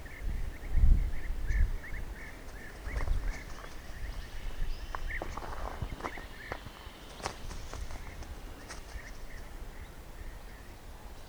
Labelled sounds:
Gurney's Sugarbird (Promerops gurneyi)
- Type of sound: call